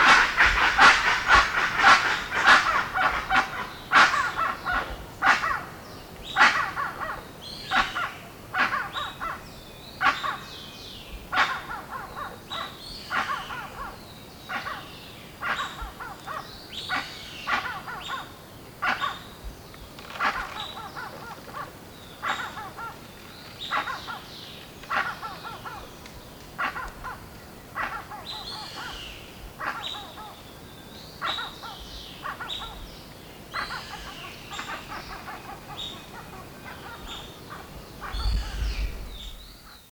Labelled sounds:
Dusky-legged Guan (Penelope obscura)
- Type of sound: song